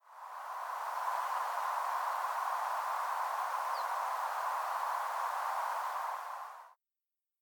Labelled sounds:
Lapland Longspur (Calcarius lapponicus)
- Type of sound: nocturnal flight call
- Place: Stockholm, Stockholm Municipality, Stockholms län, Sweden
- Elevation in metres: 40
- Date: 2020-09-18 05:00
- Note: NocMig Recording. Single 'tew' call